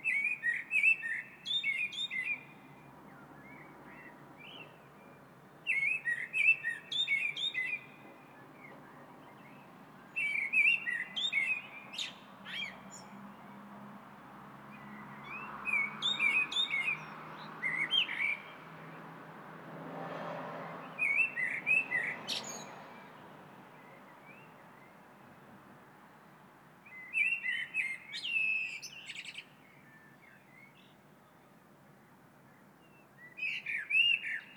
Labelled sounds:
Common Blackbird (Turdus merula)